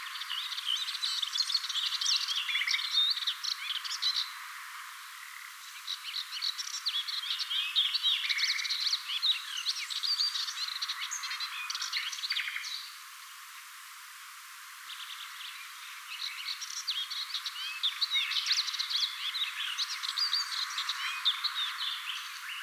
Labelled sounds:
Melodious Warbler (Hippolais polyglotta)
- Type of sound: song
- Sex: male
- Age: adult
- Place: Vega de Granada (near Parque del Cubillas), Granada, Andalucía, Spain
- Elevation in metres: 650
- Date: 2023-06-02 10:27